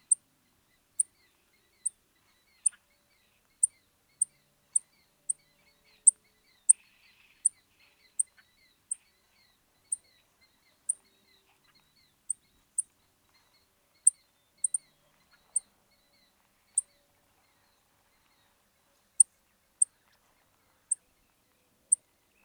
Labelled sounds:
Cassin's Sparrow (Peucaea cassinii)
- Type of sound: call